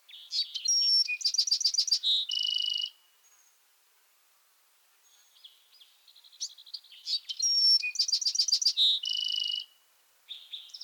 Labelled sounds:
Bewick's Wren (Thryomanes bewickii)
- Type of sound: song